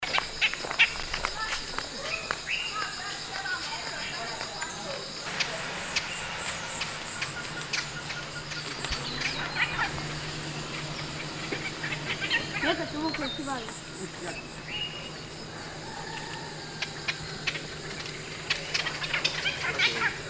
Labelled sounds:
Swamp Palm Bulbul (Thescelocichla leucopleura)
- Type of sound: call, song
- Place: Campo Ma'an Reserve, Cameroon
- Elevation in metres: 100
- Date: 2012-03-26
- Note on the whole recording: At least four birds moving in a group through the village